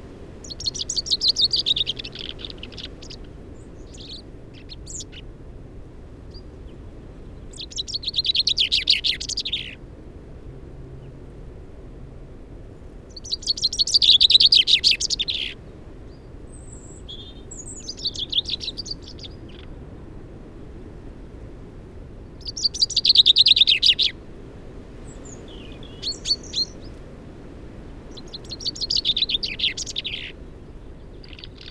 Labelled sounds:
Common Chaffinch (Fringilla coelebs)